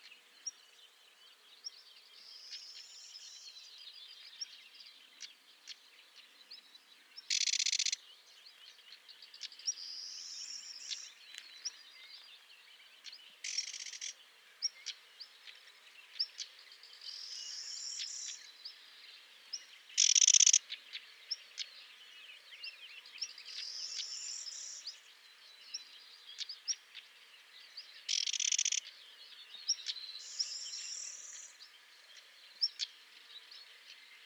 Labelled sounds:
Spectacled Warbler (Curruca conspicillata)